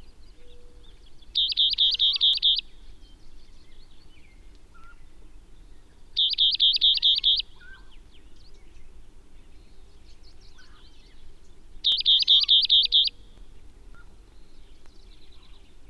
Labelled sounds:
Rock Wren (Salpinctes obsoletus)
- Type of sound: song